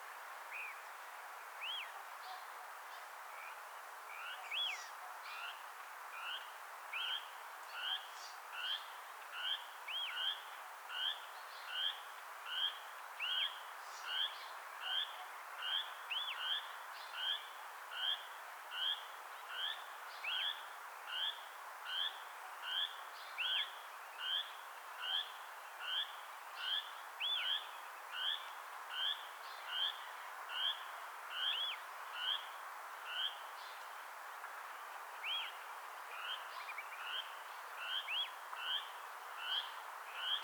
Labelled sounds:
Dusky Tapaculo (Scytalopus fuscus)
- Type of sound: song